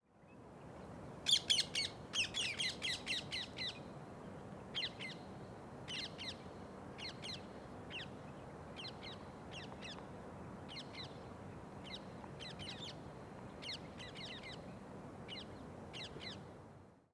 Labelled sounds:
Rose-ringed Parakeet (Psittacula krameri)
- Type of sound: call, flight call
- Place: Lulu Island, Abu Dhabi, United Arab Emirates
- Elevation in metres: 0
- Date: 2020-09-12 07:00
- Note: Two bird perched, and then calling as flying away. High pass filter at 500Hz/6db applied to reduce distant traffic hum